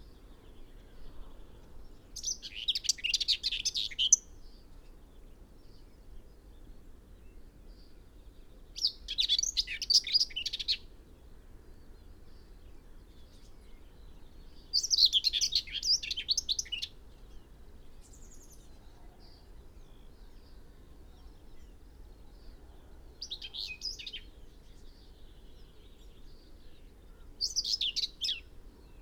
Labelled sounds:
Common Whitethroat (Curruca communis)
- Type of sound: song